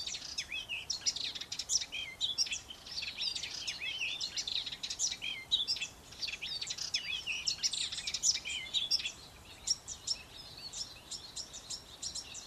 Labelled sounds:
Melodious Warbler (Hippolais polyglotta)